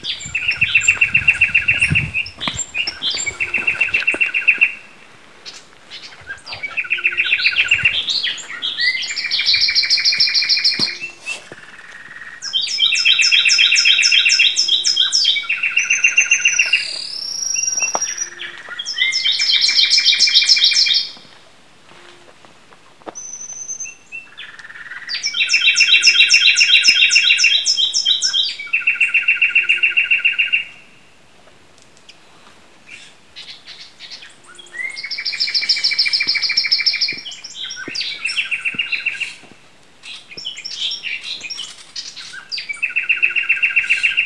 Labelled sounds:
Sepia-brown Wren (Cinnycerthia olivascens)